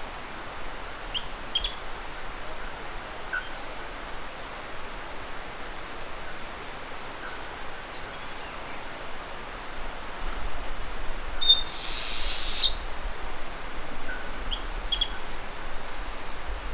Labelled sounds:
Ochre-rumped Antbird (Drymophila ochropyga)
- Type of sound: song